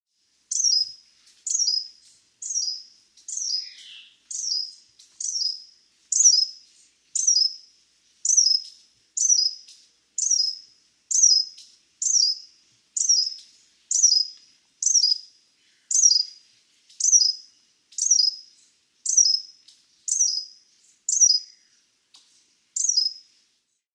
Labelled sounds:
Mountain Wren (Troglodytes solstitialis)
- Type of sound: call
- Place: Chamicero del Perijá Proaves Reserve, Cesar, Colombia
- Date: 2021-11-11 16:00